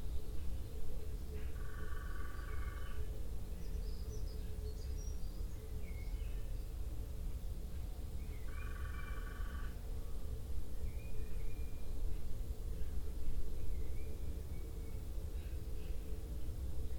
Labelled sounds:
Lesser Spotted Woodpecker (Dryobates minor)
- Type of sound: drumming